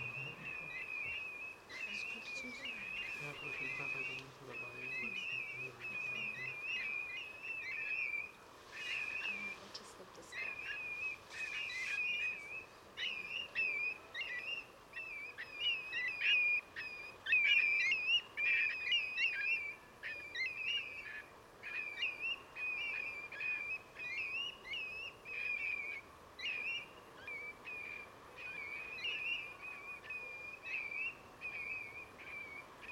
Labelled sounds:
Grey Plover (Pluvialis squatarola)
- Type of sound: nocturnal flight call